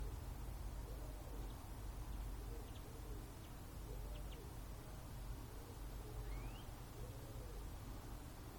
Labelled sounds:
European Greenfinch (Chloris chloris)
- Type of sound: call, flight call
- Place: Region Hannover (near Uetze), Niedersachsen, Germany
- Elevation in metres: 60
- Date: 2021-08-09 07:45
- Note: Tascam DR-05X – recording not modified. Unattended DayMiG recording at the edge of a village